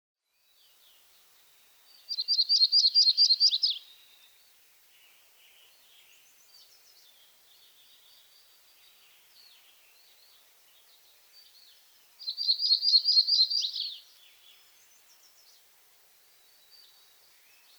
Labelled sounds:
Audubon's Warbler (Setophaga auduboni)
- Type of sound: song
- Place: Ellis Rd, Amador County, California, United States
- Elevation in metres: 1900
- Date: 2022-05-19 06:13